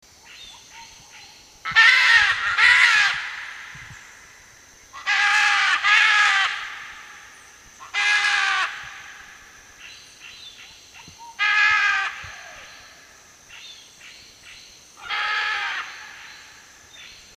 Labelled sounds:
Red-and-green Macaw (Ara chloropterus)
- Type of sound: call
- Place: Saint-Eugène, Petit Saut lake, French Guiana
- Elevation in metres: 50
- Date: 2004-11-02 08:45
- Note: two birds taking flight